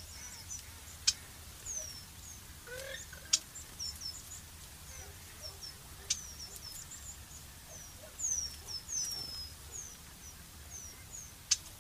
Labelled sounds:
African Reed Warbler (Acrocephalus baeticatus)